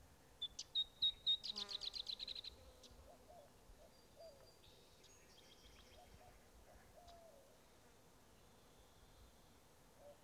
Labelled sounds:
Abert's Towhee (Melozone aberti)
- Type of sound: song
- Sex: male
- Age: adult
- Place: Hereford, United States
- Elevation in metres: 1300
- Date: 1991-05-25 15:00